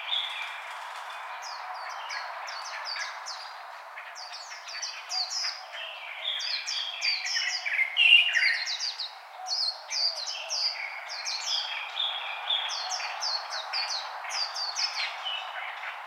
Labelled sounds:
Swinhoe's White-eye (Zosterops simplex)
- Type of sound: dawn song